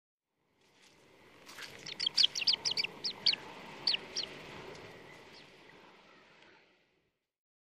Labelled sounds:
Red-necked Stint (Calidris ruficollis)
- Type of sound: call
- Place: Monkey Mia, Western Australia, Australia
- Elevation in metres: 0
- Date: 2012-05-14 10:16
- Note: Calls in reaction to me being there. Calls of a small group of red-necked stints flying off from mudflats.Recording Equipment: Telinga Pro 7 Dat Mic, Sound Devices 702